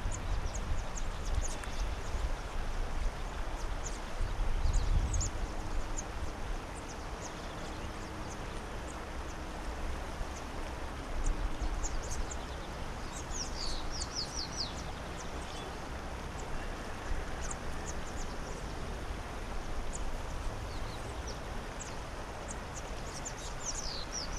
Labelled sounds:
Ash-breasted Sierra Finch (Geospizopsis plebejus)
- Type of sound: song